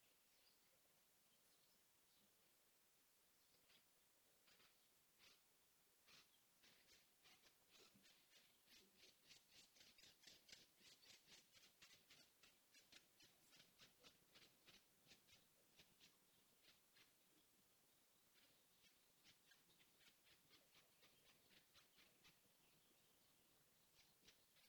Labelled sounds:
Eurasian Reed Warbler (Acrocephalus scirpaceus)
- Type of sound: song